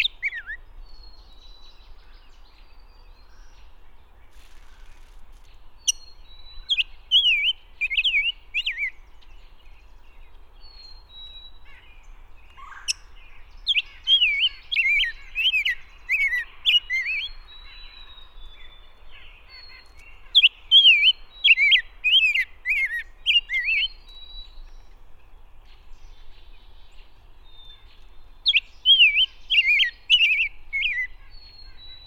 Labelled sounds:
Rose-breasted Grosbeak (Pheucticus ludovicianus)